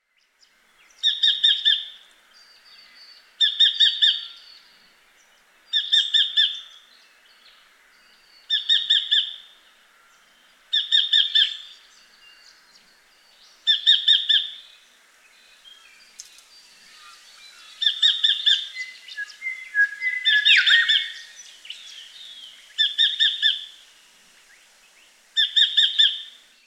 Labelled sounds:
Sacred Kingfisher (Todiramphus sanctus)
- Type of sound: song
- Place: Bowra Station, near Cunnamulla, Queensland, Australia
- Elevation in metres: 200
- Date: 2015-10-15 09:30